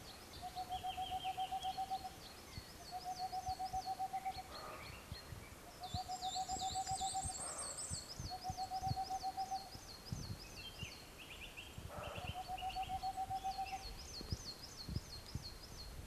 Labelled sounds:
Boreal Owl (Aegolius funereus)
- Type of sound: song
- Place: Roccabruna, Italy
- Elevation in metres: 1550
- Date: 2012-03-25 11:00
- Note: Spontaneous song in broad daylight